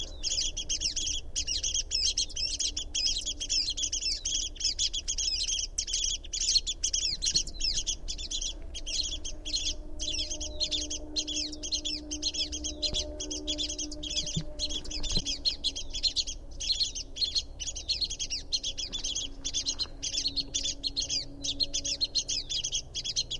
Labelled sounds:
Pygmy Nuthatch (Sitta pygmaea)
- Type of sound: call
- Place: La Cima, Distrito Federal, Mexico
- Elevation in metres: 3100
- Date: 2017-01-27 09:30
- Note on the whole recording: wiltronics mono amplified DR05